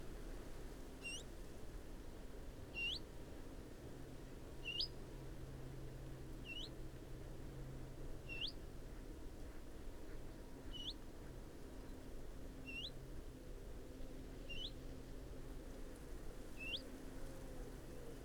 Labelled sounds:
Willow Warbler (Phylloscopus trochilus)
- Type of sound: call
- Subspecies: trochilus
- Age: adult
- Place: Ryedale District, (near Weaverthorpe), North Yorkshire, England, United Kingdom
- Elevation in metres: 90
- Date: 2020-08-09 07:08